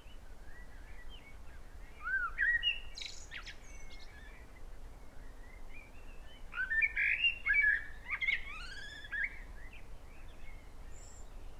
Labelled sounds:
Common Blackbird (Turdus merula)
- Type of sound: song